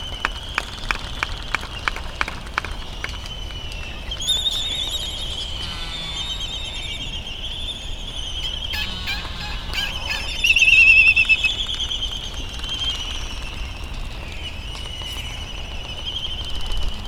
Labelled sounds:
Laysan Albatross (Phoebastria immutabilis)